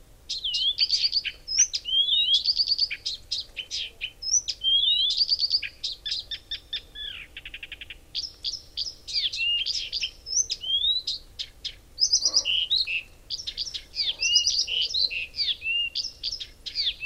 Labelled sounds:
Blyth's Reed Warbler (Acrocephalus dumetorum)